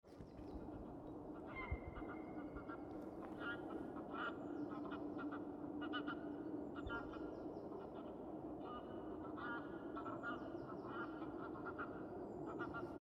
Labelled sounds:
Greylag Goose (Anser anser)
- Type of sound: flight call
- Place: Gmina Pszczyna (near Pszczyna), pszczyński, śląskie, Poland
- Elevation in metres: 240
- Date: 2016-02-27 08:30